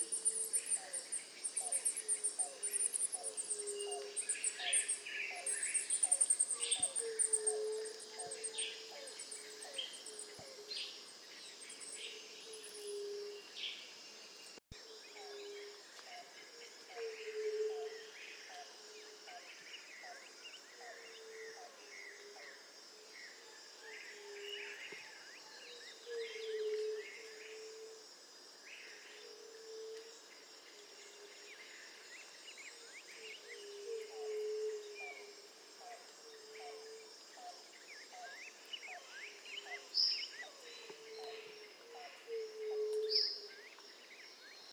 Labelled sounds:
Yellow-billed Cuckoo (Coccyzus americanus)
- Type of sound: song